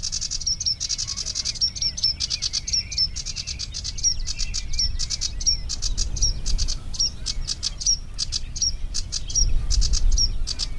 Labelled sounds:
Sedge Warbler (Acrocephalus schoenobaenus)
- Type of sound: song